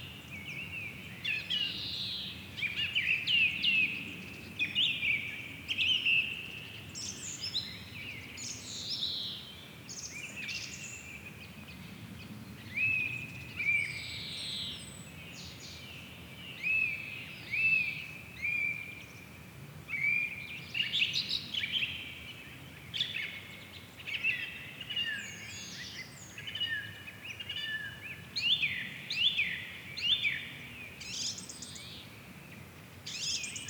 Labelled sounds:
Song Thrush (Turdus philomelos)
- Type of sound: song